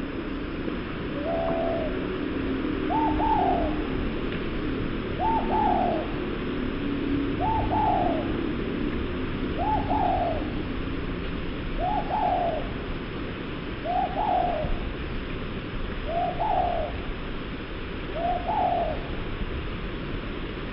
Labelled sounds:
Ochre-bellied Boobook (Ninox ochracea)
- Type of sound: song